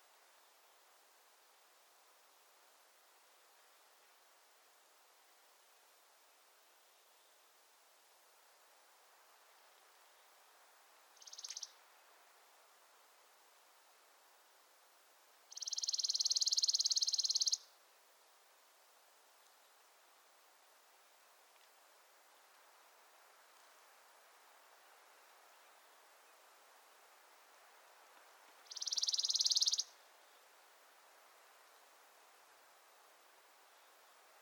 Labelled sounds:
Chipping Sparrow (Spizella passerina)
- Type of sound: song